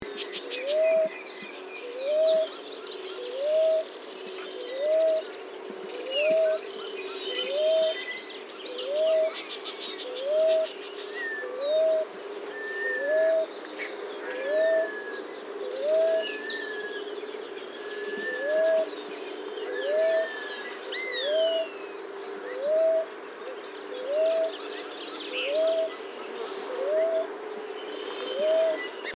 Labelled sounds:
Common Ground Dove (Columbina passerina)
- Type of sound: song
- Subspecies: pallescens
- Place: Arivaca Cienega, Pima Co., Arizona, United States
- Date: 2009-05-22 12:00